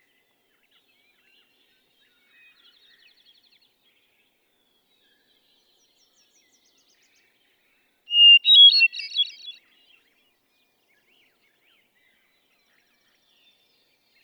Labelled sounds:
Hermit Thrush (Catharus guttatus)
- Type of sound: song